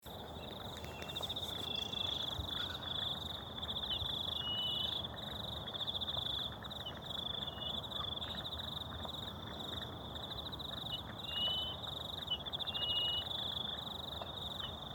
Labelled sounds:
Little Grassbird (Poodytes gramineus)
- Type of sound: call
- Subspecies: goulburni
- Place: Jerrabombera Wetlands, Fyshwick, Australian Capital Territory, Australia
- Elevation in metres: 550
- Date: 2021-03-11 06:37
- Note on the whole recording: High-pitched whistley call from bird hidden in low reeds